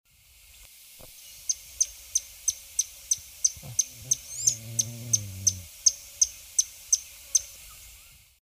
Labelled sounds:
Yellow-browed Tody-Flycatcher (Todirostrum chrysocrotaphum)
- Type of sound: song
- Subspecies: guttatum
- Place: Sucumbíos: 'Sacha Lodge', n bank Río Napo, Ecuador
- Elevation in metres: 220
- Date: 1995-07-10